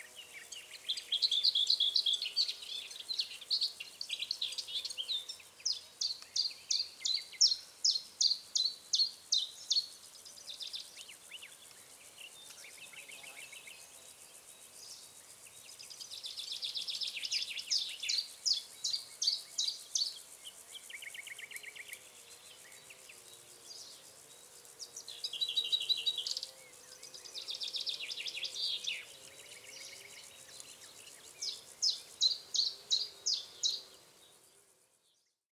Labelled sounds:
Common Chiffchaff (Phylloscopus collybita)
- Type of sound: song